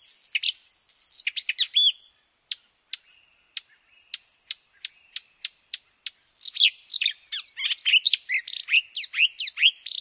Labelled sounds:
Marsh Warbler (Acrocephalus palustris)